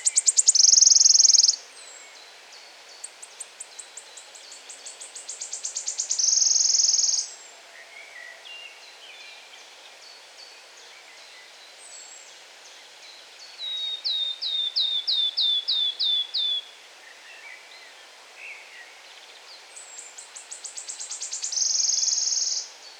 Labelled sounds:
Wood Warbler (Phylloscopus sibilatrix)
- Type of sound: song